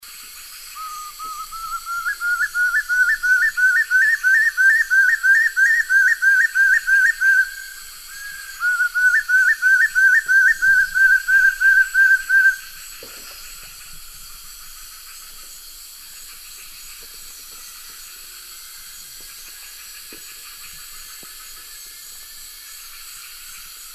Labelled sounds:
Dwarf Koel (Microdynamis parva)
- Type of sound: song
- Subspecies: grisescens
- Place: Nimbokrang, Papua, New Guinea, Indonesia
- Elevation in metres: 120
- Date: 2009-07-08 10:00